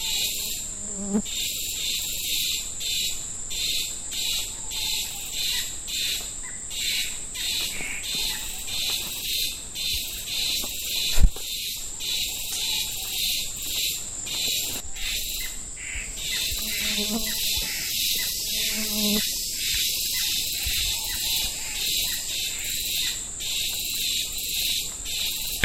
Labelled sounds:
Grey Antbird (Cercomacra cinerascens)
- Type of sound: song